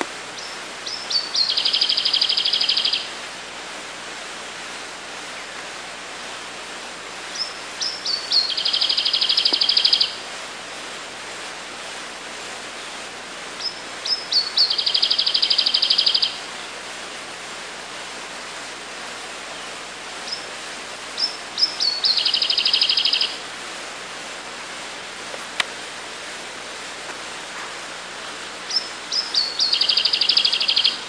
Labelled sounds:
Barratt's Warbler (Bradypterus barratti)
- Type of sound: call